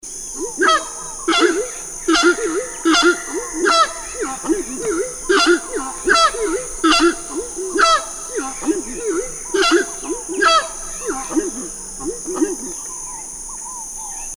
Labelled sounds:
Horned Screamer (Anhima cornuta)
- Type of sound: song
- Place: Guadalupe, Piauí, Brazil
- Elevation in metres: 160
- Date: 2015-03-16 08:00